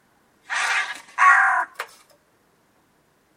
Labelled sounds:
Hooded Crow (Corvus cornix)
- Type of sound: call, subsong
- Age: adult, juvenile
- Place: Berlin-Kreuzberg, Germany
- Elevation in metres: 40
- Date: 2022-08-08 08:30
- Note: Juvenile and adult Hooded crows (Corvus cornix) grunt and call during foraging. Urban enviroment with maple, poplar, basswood and plane trees, and also some bushes and lawns. Feeding place covered with gravel. 21°C, light wind ne, clear sky with a few clouds. WS853. Gain: 6 dB; NR: -9 dB; LPF: No; HPF: No. Bird ID verified by automatic wildlife camera